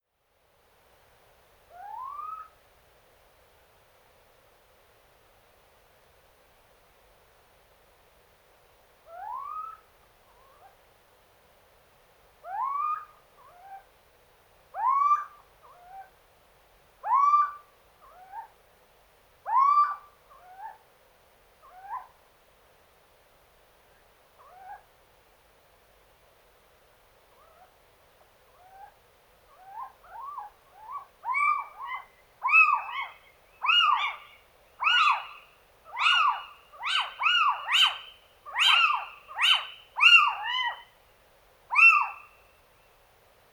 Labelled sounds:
Little Owl (Athene noctua)
- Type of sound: song
- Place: Merselo, Venray, Limburg, Netherlands
- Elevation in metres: 30
- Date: 2021-04-04 01:00